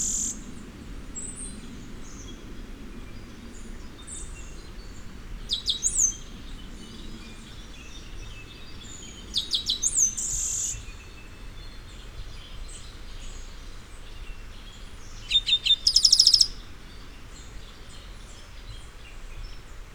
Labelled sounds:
Spotted Towhee (Pipilo maculatus)
- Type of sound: song